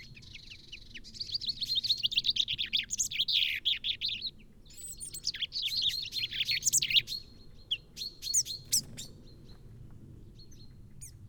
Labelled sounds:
Common Chaffinch (Fringilla coelebs)